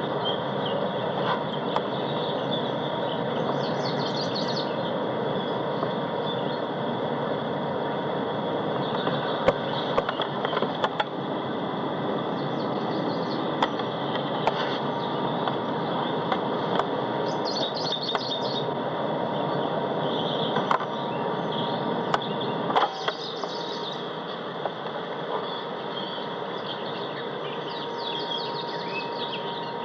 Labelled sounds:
Greenish Warbler (Phylloscopus trochiloides)
- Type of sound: song